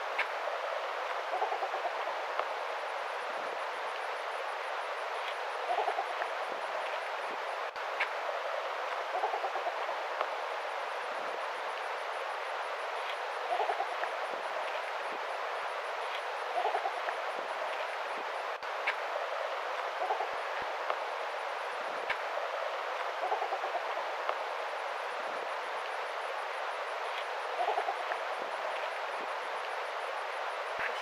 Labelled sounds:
Red-capped Coua (Coua ruficeps)
- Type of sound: call
- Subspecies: olivaceiceps
- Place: La Table National Park, Madagascar
- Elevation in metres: 140
- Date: 2018-05-24 10:30